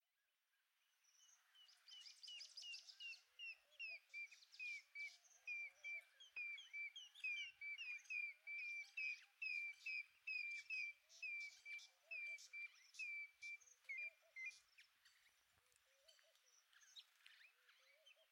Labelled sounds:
African Grey Hornbill (Lophoceros nasutus)
- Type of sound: song
- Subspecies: nasutus
- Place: Simal, Fatick, Senegal
- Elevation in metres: 10
- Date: 2015-05-25 07:00